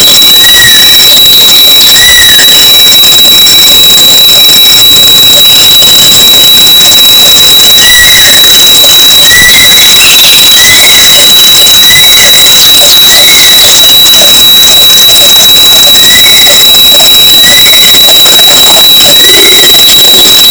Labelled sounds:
Crested Serpent Eagle (Spilornis cheela)
- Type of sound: flight call
- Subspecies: malayensis
- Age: adult
- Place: Ton Chong Fa, Khao Lak, Thailand
- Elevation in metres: 120
- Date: 2024-03-05 06:00